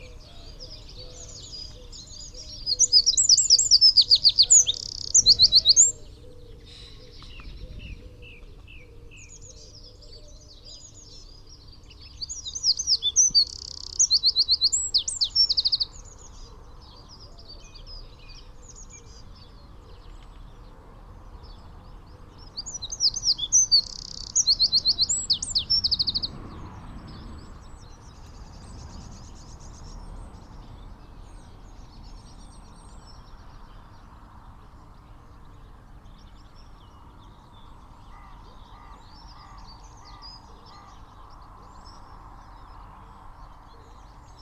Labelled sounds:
Eurasian Wren (Troglodytes troglodytes)
- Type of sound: song
- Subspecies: troglodytes
- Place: Ryedale District, (near Helperthorpe), North Yorkshire, England, United Kingdom
- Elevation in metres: 80
- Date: 2021-03-20 07:16